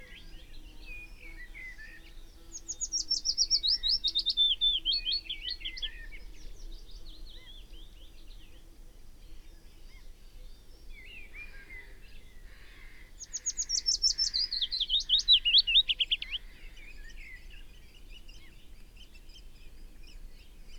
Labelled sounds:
Willow Warbler (Phylloscopus trochilus)
- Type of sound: song
- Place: Dervaig, Argyll and Bute, Scotland, United Kingdom
- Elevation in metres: 0
- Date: 2011-05-02 06:54